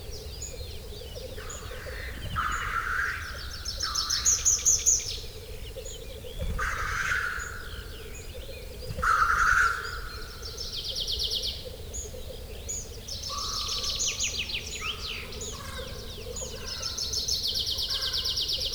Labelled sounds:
Tree Pipit (Anthus trivialis)
- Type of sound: song